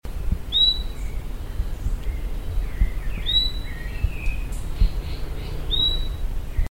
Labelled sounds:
Purple-throated Euphonia (Euphonia chlorotica)
- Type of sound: song
- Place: Porto Ferreira, São Paulo, Brazil
- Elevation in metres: 600
- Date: 2010-11-12 08:00
- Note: FNJV 30290